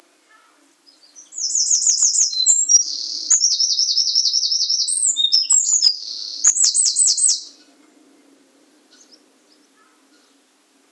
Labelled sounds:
Eurasian Wren (Troglodytes troglodytes)
- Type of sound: song
- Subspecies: indigenus
- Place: Knott End-on-Sea, Fylde, Lancashire, England, United Kingdom
- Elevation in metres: 0
- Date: 2017-04-22 07:59